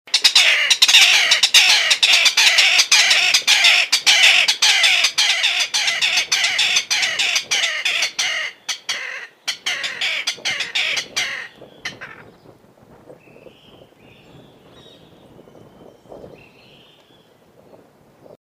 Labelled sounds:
Plain-flanked Rail (Rallus wetmorei)
- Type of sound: call
- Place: Morrocoy NP, Venezuela
- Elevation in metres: 10
- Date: 2009-02-24